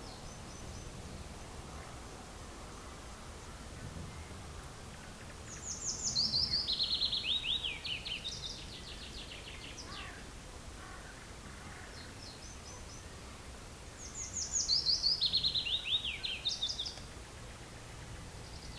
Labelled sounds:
Willow Warbler (Phylloscopus trochilus)
- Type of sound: song